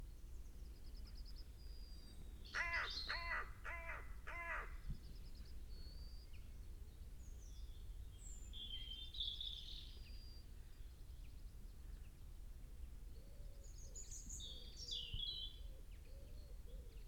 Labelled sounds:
Carrion Crow (Corvus corone)
- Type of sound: call
- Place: Ryedale District (near West Lutton), North Yorkshire, England, United Kingdom
- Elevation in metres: 100
- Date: 2016-03-13 07:41